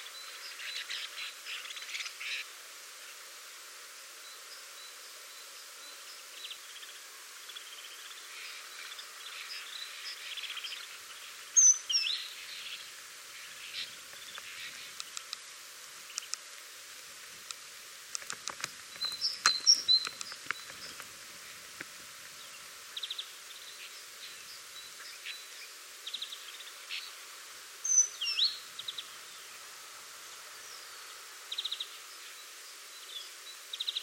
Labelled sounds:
Snow Bunting (Plectrophenax nivalis)